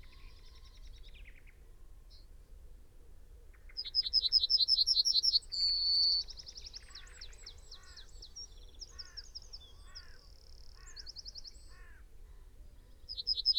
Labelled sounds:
Yellowhammer (Emberiza citrinella)
- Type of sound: song